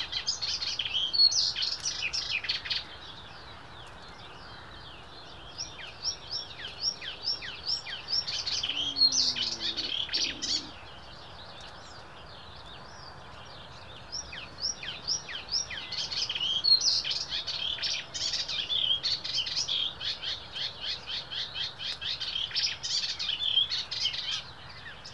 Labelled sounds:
Melodious Warbler (Hippolais polyglotta)